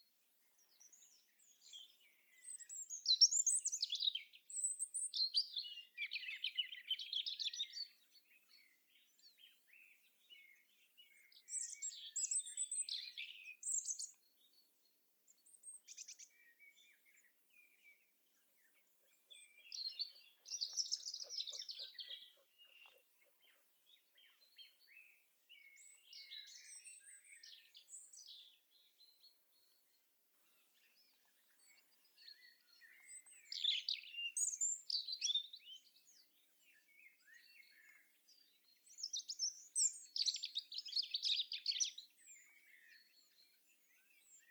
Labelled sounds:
European Robin (Erithacus rubecula)
- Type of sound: song